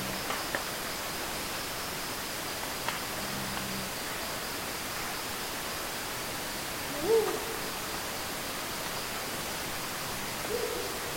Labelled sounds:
African Wood Owl (Strix woodfordii)
- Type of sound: call